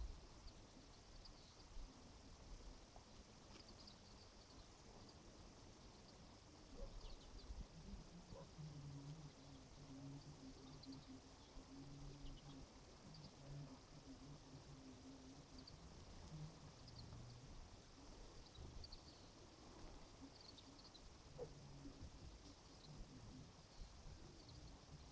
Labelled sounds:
Yellow-breasted Greenfinch (Chloris spinoides)
- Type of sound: call